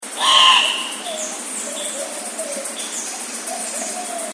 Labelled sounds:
Andean Cock-of-the-rock (Rupicola peruvianus)
- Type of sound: call
- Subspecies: sanguinolentus
- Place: Tandayapa Valley, Pichincha, Ecuador
- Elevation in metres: 1980
- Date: 2001-02-12 06:15
- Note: Single call from a male away from a lek